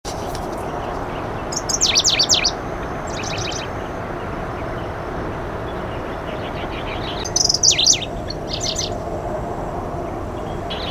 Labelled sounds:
Middendorff's Grasshopper Warbler (Helopsaltes ochotensis)
- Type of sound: song
- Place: Dingliau Ecological Park, Su'ao Township, Yilan County, Taiwan
- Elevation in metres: 10
- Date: 2018-03-17 12:30